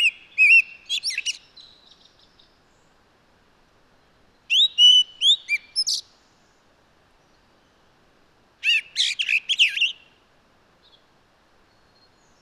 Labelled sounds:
Grey-winged Blackbird (Turdus boulboul)
- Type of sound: song